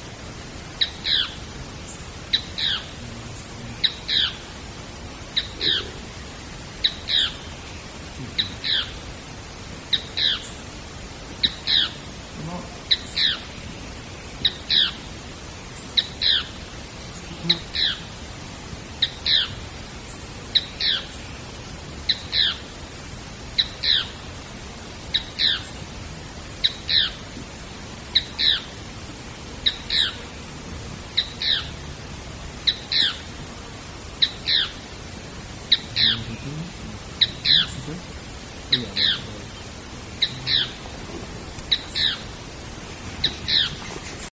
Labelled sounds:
White-browed Tapaculo (Scytalopus superciliaris)
- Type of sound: song